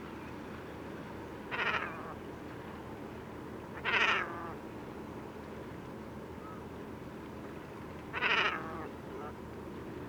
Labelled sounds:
Great Cormorant (Phalacrocorax carbo)
- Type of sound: call
- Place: Rødbyhavn, Denmark
- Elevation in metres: 0
- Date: 2010-09-06 06:25
- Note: Single bird at rest